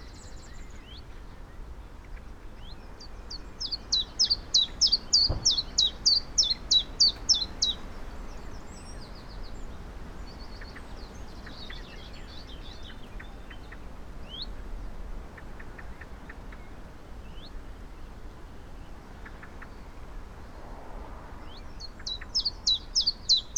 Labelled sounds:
Common Chiffchaff (Phylloscopus collybita)